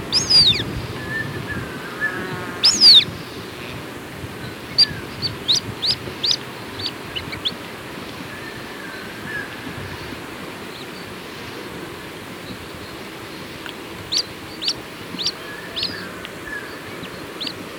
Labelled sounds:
White-rumped Hawk (Parabuteo leucorrhous)
- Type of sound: call